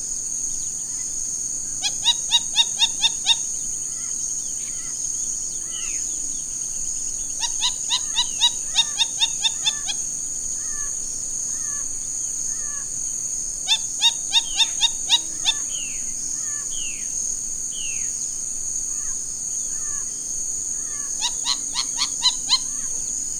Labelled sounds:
Wattled Jacana (Jacana jacana)